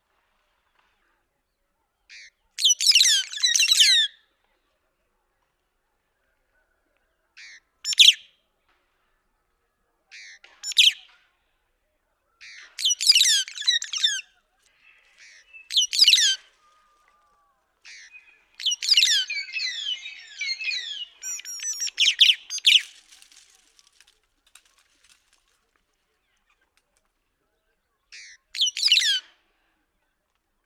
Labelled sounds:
White-headed Buffalo Weaver (Dinemellia dinemelli)